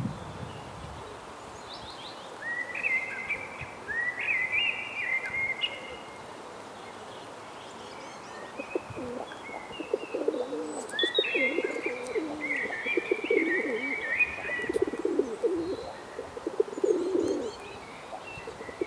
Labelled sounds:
Rock Dove (Columba livia)
- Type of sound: call